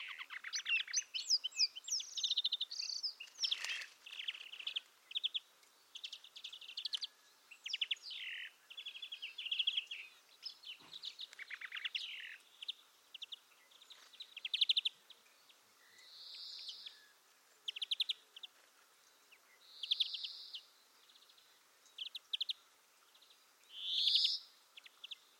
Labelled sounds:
European Greenfinch (Chloris chloris)